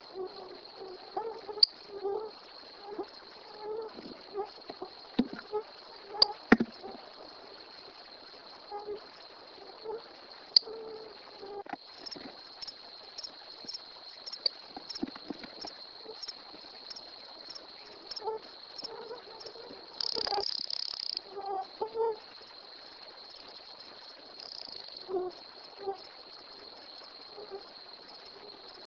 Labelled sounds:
Sickle-winged Nightjar (Eleothreptus anomalus)
- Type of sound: call, song
- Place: Isla Yacyretá, Itapúa, Paraguay
- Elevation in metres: 0
- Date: 2007-11-17 21:05